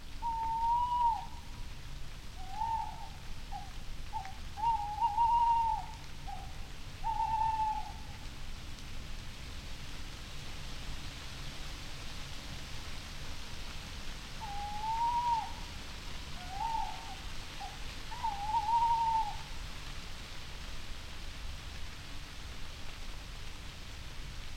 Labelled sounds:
Tawny Owl (Strix aluco)
- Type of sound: call